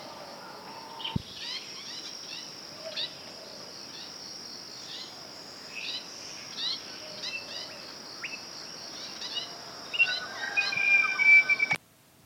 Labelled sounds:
Black-faced Munia (Lonchura molucca)
- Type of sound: call
- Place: Kelimutu, Kabupaten Ende, Nusa Tenggara Timur, Indonesia
- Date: 1998-08-25